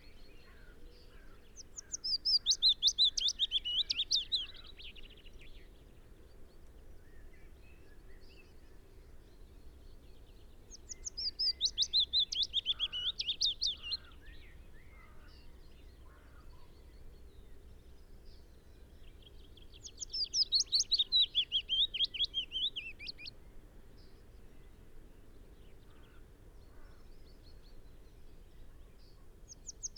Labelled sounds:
Willow Warbler (Phylloscopus trochilus)
- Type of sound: song